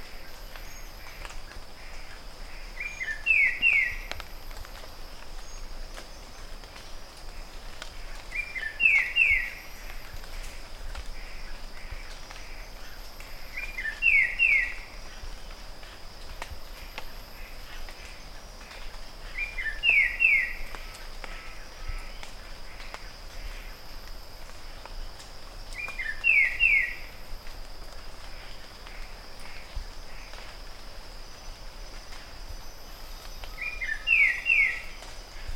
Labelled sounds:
Slate-colored Grosbeak (Saltator grossus)
- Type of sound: song